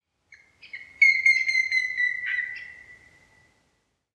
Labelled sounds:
Grey-headed Woodpecker (Picus canus)
- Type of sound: call
- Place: Sönnerstgrundet, Umeå, Västerbottens län, Sweden
- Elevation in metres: 0
- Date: 2023-10-28 10:00